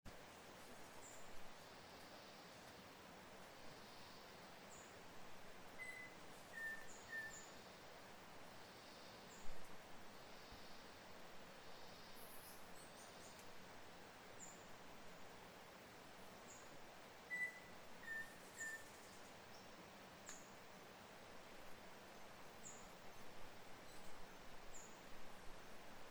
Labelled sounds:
Black-faced Antthrush (Formicarius analis)
- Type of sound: song
- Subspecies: umbrosus
- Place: Reserva de la Biosfera Río Plátano - Casa de Tabla, Colon, Honduras
- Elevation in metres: 360
- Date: 2015-07-06 07:30